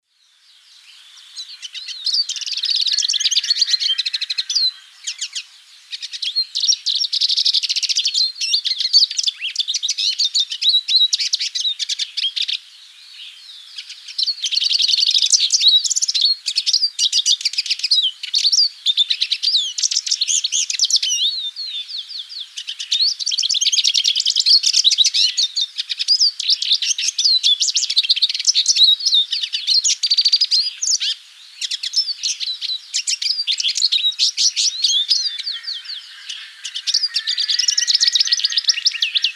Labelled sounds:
Black-chinned Siskin (Spinus barbatus)
- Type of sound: song
- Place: Torres del Paine, XII Region, Chile
- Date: 2002-11-12